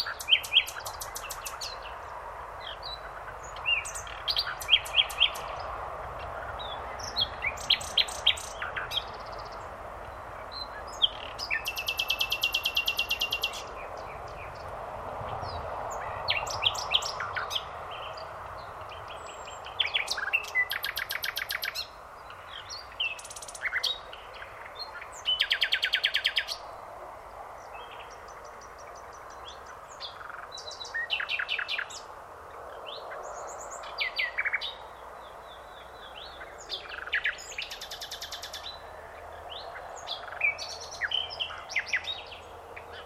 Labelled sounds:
Common Nightingale (Luscinia megarhynchos)
- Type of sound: song